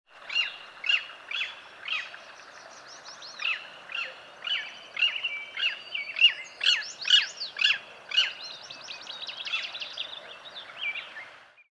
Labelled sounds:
Long-tailed Jaeger (Stercorarius longicaudus)
- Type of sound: call
- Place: Nome, Nome, Alaska, United States
- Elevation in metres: 10
- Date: 2016-06-01 05:00
- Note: Distant bird in flight